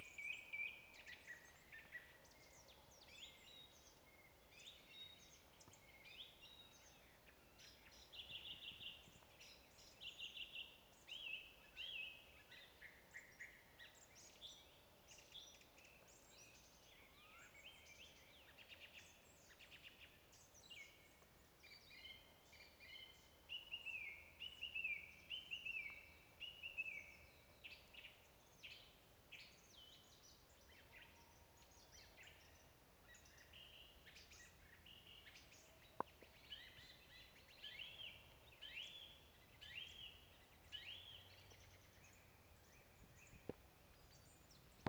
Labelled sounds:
Song Thrush (Turdus philomelos)
- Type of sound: song
- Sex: male
- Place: Bratislava, Bratislava III, Bratislava Region, Slovakia
- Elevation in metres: 400
- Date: 2023-04-05 19:30
- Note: a beech forest, windy, sunset, +5 degrees Celsius, high-passed